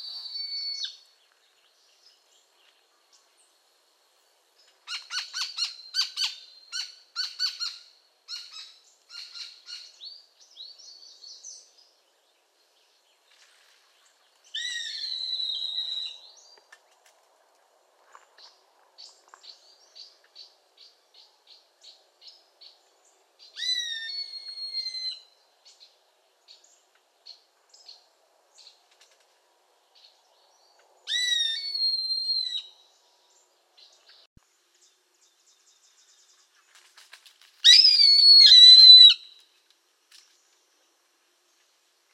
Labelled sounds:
Grey Hawk (Buteo plagiatus)
- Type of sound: call